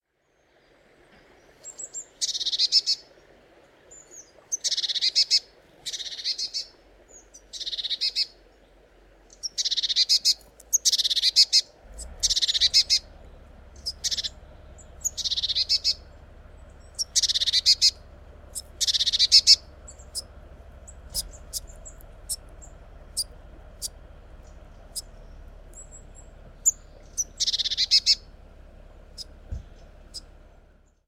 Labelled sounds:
Eurasian Blue Tit (Cyanistes caeruleus)
- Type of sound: alarm call
- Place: Jönköping, Jönköpings län, Sweden
- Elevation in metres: 220
- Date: 2014-03-05 09:00